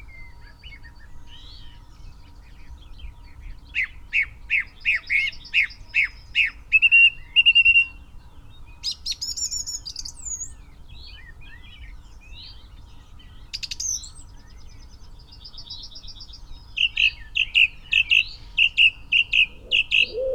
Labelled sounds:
Song Thrush (Turdus philomelos)
- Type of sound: song